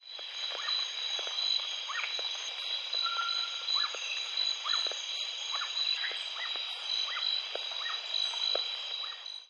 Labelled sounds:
Blyth's Frogmouth (Batrachostomus affinis)
- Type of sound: dawn song
- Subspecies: affinis
- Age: adult
- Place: Lenggor Forest, Johor, Malaysia
- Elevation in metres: 60
- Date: 2023-08-05 06:00